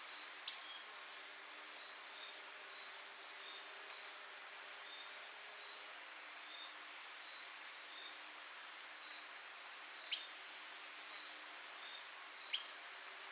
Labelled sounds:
Yellow-olive Flatbill (Tolmomyias sulphurescens)
- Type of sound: song